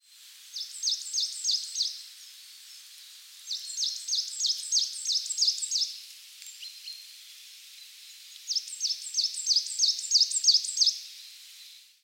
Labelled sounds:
Coal Tit (Periparus ater)
- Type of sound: song
- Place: Hochtaunuskreis (near Königstein im Taunus), Darmstadt, Hessen, Germany
- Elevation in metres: 600
- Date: 2019-01-20 10:30